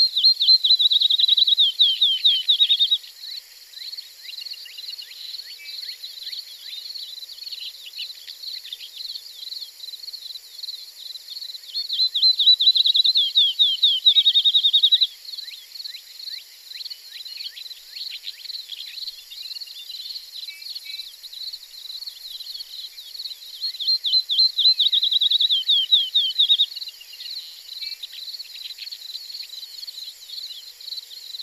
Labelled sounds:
Field Sparrow (Spizella pusilla)
- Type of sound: dawn song